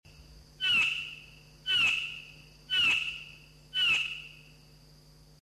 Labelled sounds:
Greater Lophorina (Lophorina superba)
- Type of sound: call
- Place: Lake Habbema trek, Snow Mountains, Papua, Indonesia
- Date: 2002-06-14 09:00